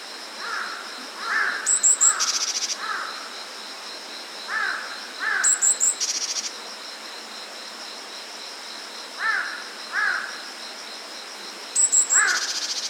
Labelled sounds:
Japanese Tit (Parus minor)
- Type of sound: call